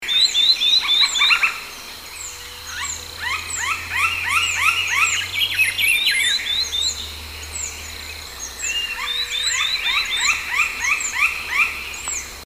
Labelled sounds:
Lineated Woodpecker (Dryocopus lineatus)
- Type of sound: song
- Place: Fazenda Renova, Taguatinga, Tocantins, Brazil
- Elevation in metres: 480
- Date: 2019-11-01 05:30